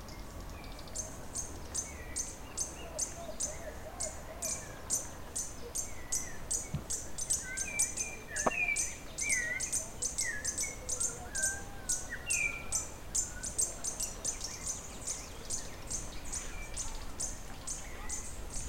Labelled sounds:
Sparkling Violetear (Colibri coruscans)
- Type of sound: song